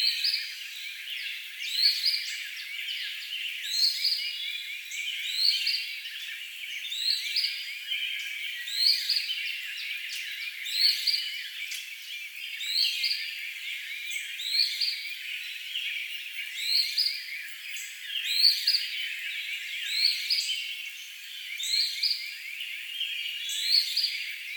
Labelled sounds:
Eastern Phoebe (Sayornis phoebe)
- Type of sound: song